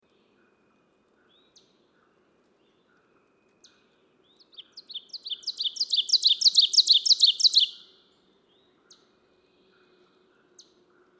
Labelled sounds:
Ovenbird (Seiurus aurocapilla)
- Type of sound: song
- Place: Lancy Brook Wetlands Brookline / Mason, Hillsborough County, New Hampshire, United States
- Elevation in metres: 110
- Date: 2020-05-06 09:30